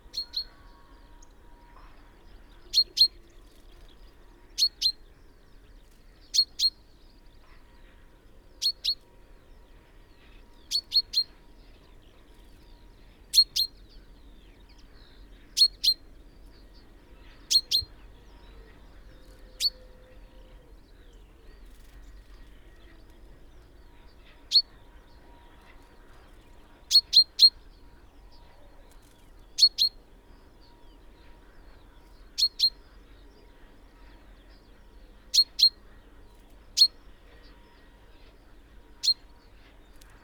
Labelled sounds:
Common Chaffinch (Fringilla coelebs)
- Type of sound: call
- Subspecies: coelebs
- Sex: female
- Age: adult
- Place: Ryedale District (near Weaverthorpe), North Yorkshire, England, United Kingdom
- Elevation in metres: 90
- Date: 2021-04-21 06:10
- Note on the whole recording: Chaffinch call ... dpa 4060s in parabolic to MIxPre3 ... not edited ... background noise